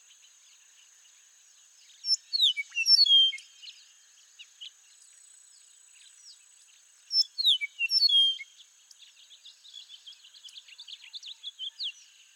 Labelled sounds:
Eastern Meadowlark (Sturnella magna)
- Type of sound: song